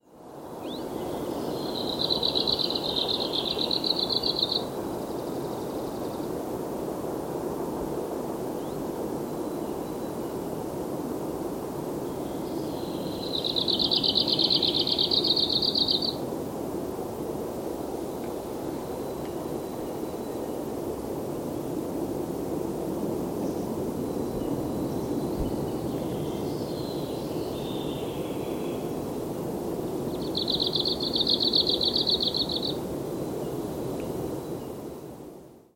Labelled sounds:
Arctic Warbler (Phylloscopus borealis)
- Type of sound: song
- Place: Rechka Mishiha village at Baikal Ringing Station, Tankhoy, Irkutsk, Russian Federation
- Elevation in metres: 460
- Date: 2019-05-30 07:00